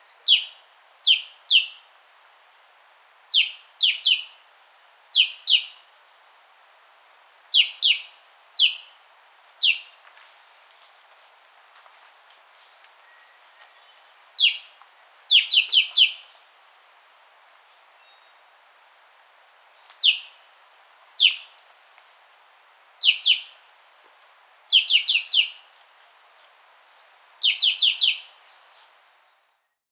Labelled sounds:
Beautiful Jay (Cyanolyca pulchra)
- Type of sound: call
- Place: Montezuma Peak Road, Pueblo Rico, Risaralda, W Andes - Tatama National Park, Colombia
- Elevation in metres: 1600
- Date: 2020-01-30 14:00